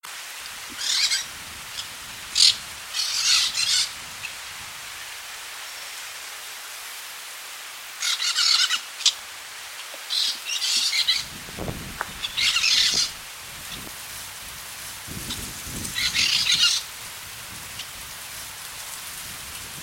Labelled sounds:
Brown-throated Parakeet (Eupsittula pertinax)
- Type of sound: call
- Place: Kourou, Guatemala, French Guiana
- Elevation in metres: 10
- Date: 2018-11-16 11:30